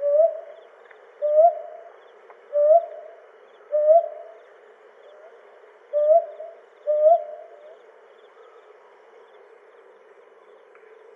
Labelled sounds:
Hume's Hawk-Owl (Ninox obscura)